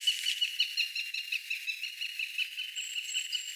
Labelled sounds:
Northern Goshawk (Accipiter gentilis)
- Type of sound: call
- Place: 52°04'20N 5°17'21E, Netherlands
- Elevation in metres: 10
- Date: 2014-10-17 12:00